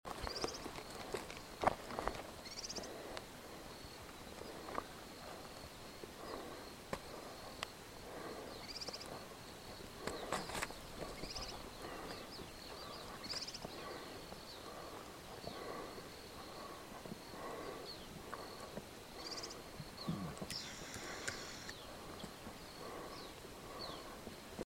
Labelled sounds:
Karthala White-eye (Zosterops mouroniensis)
- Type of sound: call
- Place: Mt Karthala, Comoros
- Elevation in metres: 1500
- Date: 2014-12-07 09:00